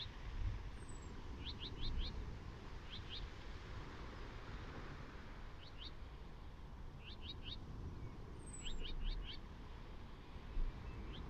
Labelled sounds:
Common Whitethroat (Curruca communis)